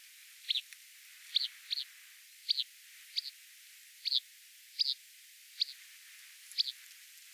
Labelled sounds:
Oriental Skylark (Alauda gulgula)
- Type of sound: flight call
- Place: Yotvata, Hevel Eilot, Southern District, Israel
- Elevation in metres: 80
- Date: 2014-03-26 10:30
- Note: 1 of 3 birds in the Southern Circular Field, background noise removed, highpass filter and amplification edited